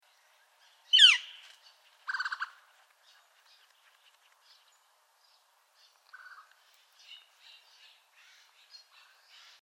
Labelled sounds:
Northern Flicker (Colaptes auratus)
- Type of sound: call
- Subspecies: collaris
- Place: Portal, Arizona, United States
- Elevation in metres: 1400
- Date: 2020-11-05 08:45